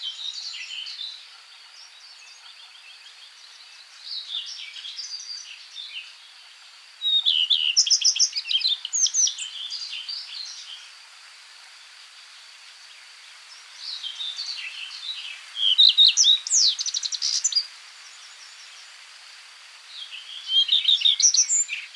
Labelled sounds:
Common Redstart (Phoenicurus phoenicurus)
- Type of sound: song